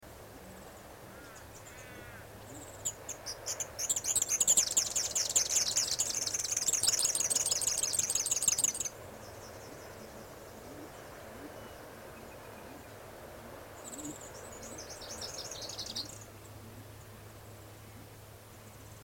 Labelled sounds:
Superb Fairywren (Malurus cyaneus)
- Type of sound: song
- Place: Werribee Treatment Plant, Victoria, Australia
- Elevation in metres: 0
- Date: 2021-06-19 11:00